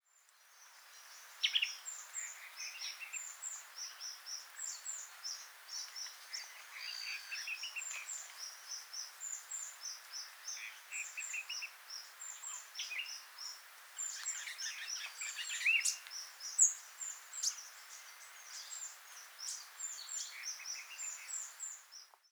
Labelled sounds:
Flavescent Bulbul (Pycnonotus flavescens)
- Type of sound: call, subsong
- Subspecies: vividus
- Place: KM 34.5 Trail, Doi Inthanon National Park, Thailand
- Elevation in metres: 1600
- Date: 2021-12-28 10:00